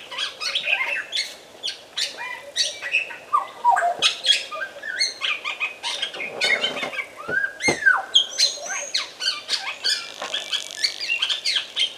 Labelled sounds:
Black-headed Oriole (Oriolus larvatus)
- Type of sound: song